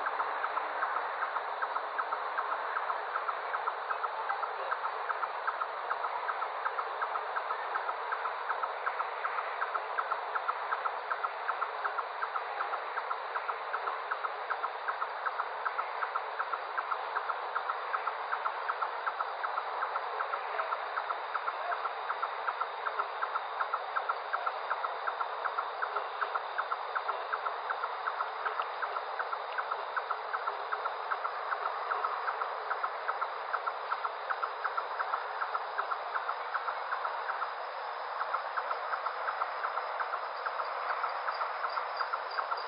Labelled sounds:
Red-necked Nightjar (Caprimulgus ruficollis)
- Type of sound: song